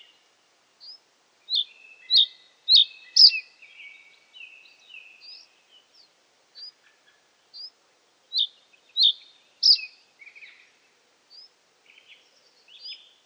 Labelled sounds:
Common Reed Bunting (Emberiza schoeniclus)
- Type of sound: song